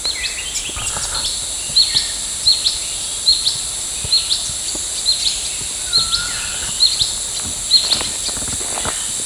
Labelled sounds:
Violet Cuckoo (Chrysococcyx xanthorhynchus)
- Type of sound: flight call
- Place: Danum Valley, Sabah, Borneo, Malaysia
- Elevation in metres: 360
- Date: 2018-02-23 16:00